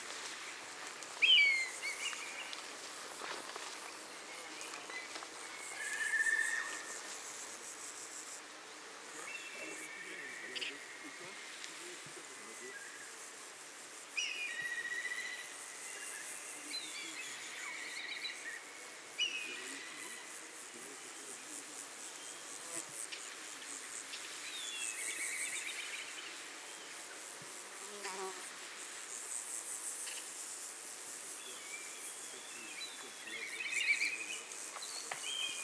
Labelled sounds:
Black Kite (Milvus migrans)
- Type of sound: flight call
- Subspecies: lineatus
- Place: Tugrug, Mankhan, Khovd, Mongolia
- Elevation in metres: 1300
- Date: 2022-08-26 09:00